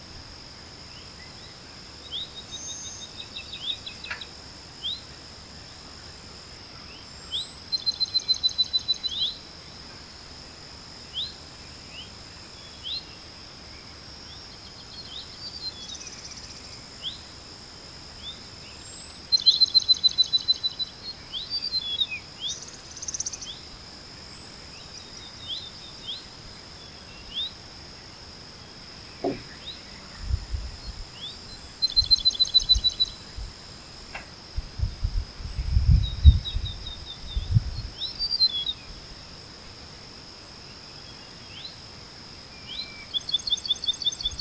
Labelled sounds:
Bachman's Sparrow (Peucaea aestivalis)
- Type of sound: song
- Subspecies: aestivalis
- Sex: male
- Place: Avon Park Air Force Range (Roberts Road), Polk County, Florida, United States
- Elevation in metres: 20
- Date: 2018-03-30 08:30
- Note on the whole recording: Natural vocalizations Recorded using Nokia Lumia 635 with Audio Recorder HiFi app; edited with Audacity: high-pass filter, noise reduction, and volume amplification. Open scrub dominated by palmettos. Clear skies, wind 3mph from S, 18°C